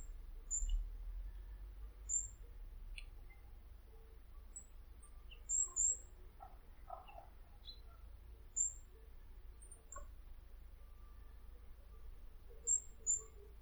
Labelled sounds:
Goldcrest (Regulus regulus)
- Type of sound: call